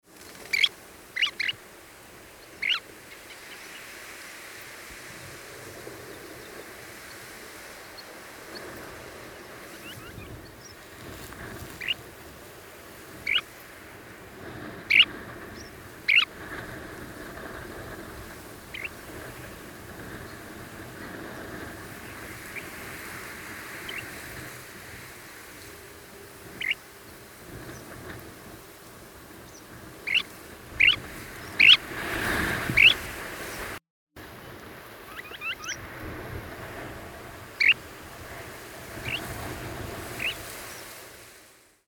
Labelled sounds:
Long-toed Stint (Calidris subminuta)
- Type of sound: alarm call
- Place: Beringovsky Coast, Anadyrsky District, Chukotskiy, Russian Federation
- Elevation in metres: 20
- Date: 2019-07-01 10:30
- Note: Breeding, with chicks. One is flying, circling using the "Song Lark" like alarm call, while the other adult in the grass alarms with a Dunlin-like wued-wued-wued warning call. Strong wind. Bird is photographed